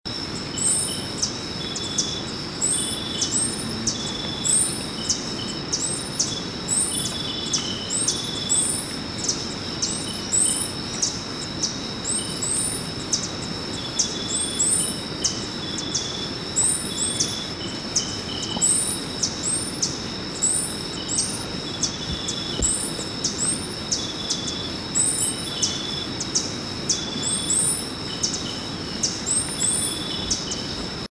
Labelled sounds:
Paradise Tanager (Tangara chilensis)
- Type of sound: dawn song
- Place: Morona-Santiago: e-slope Cord. de Cutucú: Uuntsuants, Ecuador
- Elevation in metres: 600
- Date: 2002-01-18 05:59